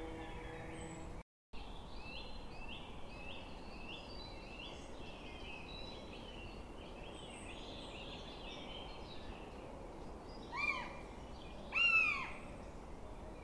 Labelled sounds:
Northern Goshawk (Accipiter gentilis)
- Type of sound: call